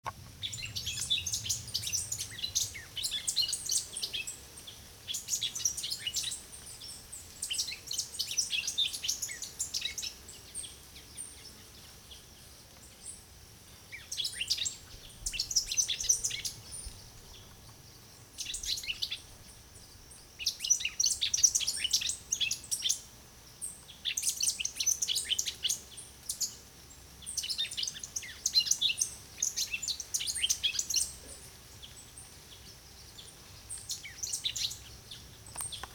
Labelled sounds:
Green-chinned Euphonia (Euphonia chalybea)
- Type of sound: song
- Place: Sítio do Cervo, Miracatu-SP, Brazil
- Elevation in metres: 60
- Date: 2010-05-26 18:06